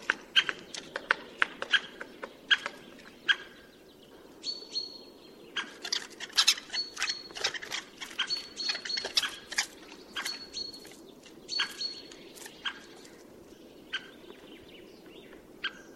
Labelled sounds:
White-backed Woodpecker (Dendrocopos leucotos)
- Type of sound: Call